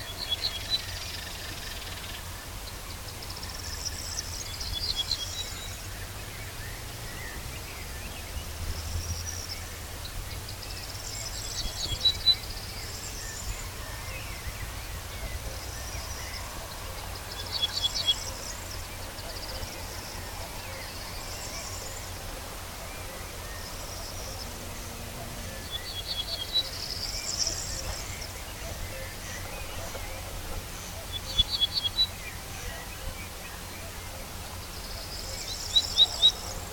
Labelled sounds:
Common Cuckoo (Cuculus canorus)
- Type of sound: song